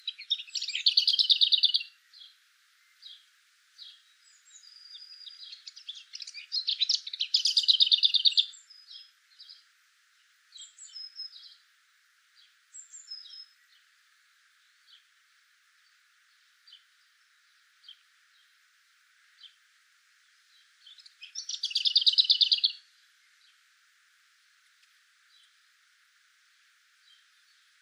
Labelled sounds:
Lesser Whitethroat (Curruca curruca)
- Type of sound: song
- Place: Dahme-Spreewald (near Heidesee), Brandenburg, Germany
- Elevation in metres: 40
- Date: 2020-05-11 06:04